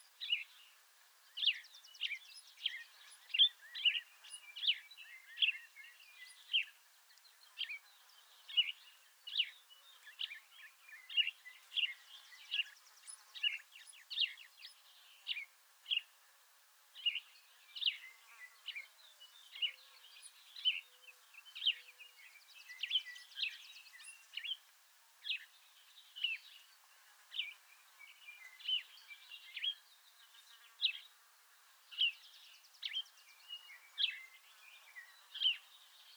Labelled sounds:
Grey Vireo (Vireo vicinior)
- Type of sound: song